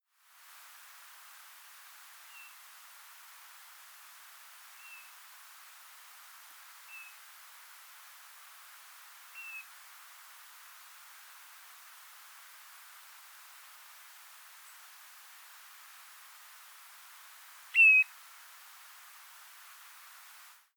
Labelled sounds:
European Golden Plover (Pluvialis apricaria)
- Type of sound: nocturnal flight call
- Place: Nordfriesland (near List), Schleswig-Holstein, Germany
- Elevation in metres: 10
- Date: 2021-10-14 21:30